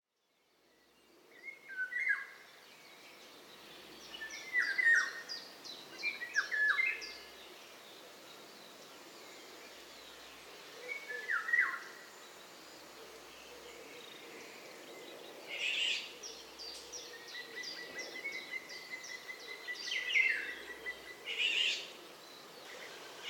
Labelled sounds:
Eurasian Golden Oriole (Oriolus oriolus)
- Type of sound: call, song
- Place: Arrondissement de Toulouse (near Cornebarrieu), Haute-Garonne, Occitanie, France
- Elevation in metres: 170
- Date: 2023-05-01 11:26